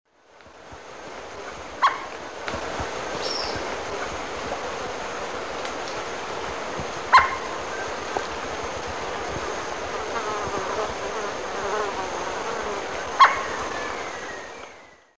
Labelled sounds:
Pompadour Cotinga (Xipholena punicea)
- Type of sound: call
- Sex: female
- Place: Amazonas: 'Junglaven Jungle Camp', Venezuela
- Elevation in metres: 150